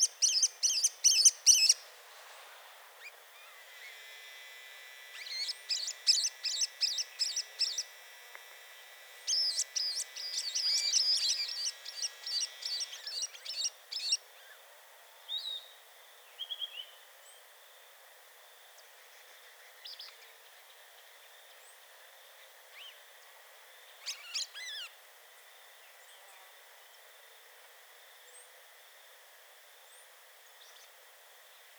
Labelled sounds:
White-collared Swift (Streptoprocne zonaris)
- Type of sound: flight call